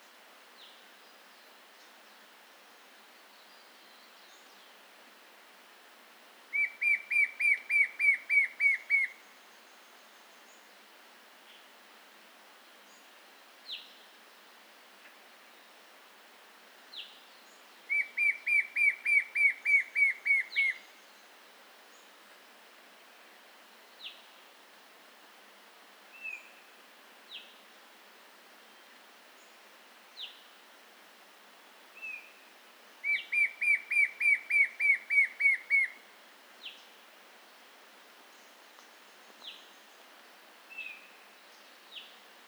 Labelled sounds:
White-shouldered Fire-eye (Pyriglena leucoptera)
- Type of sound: song